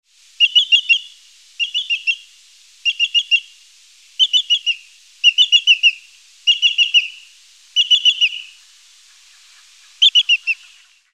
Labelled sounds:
Lesser Yellowlegs (Tringa flavipes)
- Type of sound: call
- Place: PN Lago Puelo, Chubut, Argentina